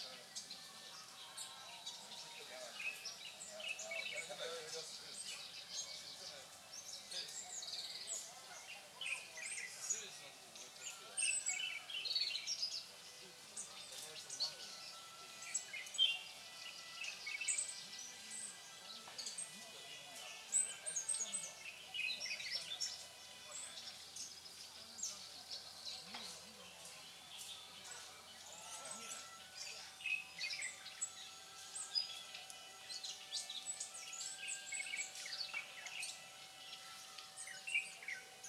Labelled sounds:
Asian Brown Flycatcher (Muscicapa dauurica)
- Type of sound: subsong